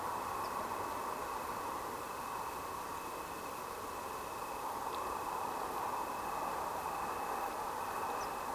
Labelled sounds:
Ortolan Bunting (Emberiza hortulana)
- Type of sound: nocturnal flight call
- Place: Davron, Yvelines, Île-de-France, France
- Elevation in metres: 110
- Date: 2021-09-10 06:00